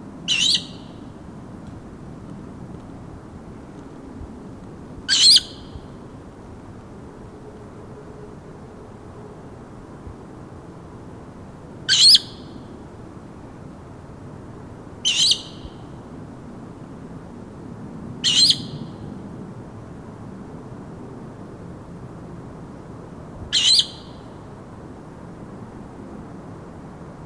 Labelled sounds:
Tawny Owl (Strix aluco)
- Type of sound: begging call